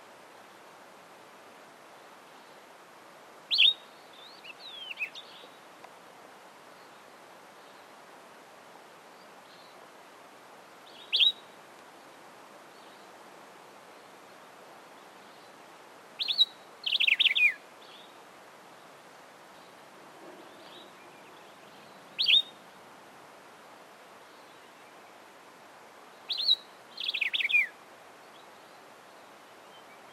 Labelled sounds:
Sombre Greenbul (Andropadus importunus)
- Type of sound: song